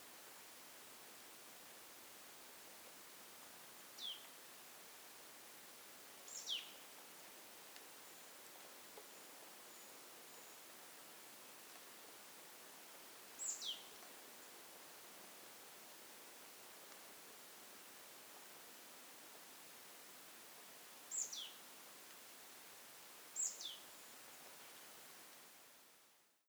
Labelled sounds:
Marsh Tit (Poecile palustris)
- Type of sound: call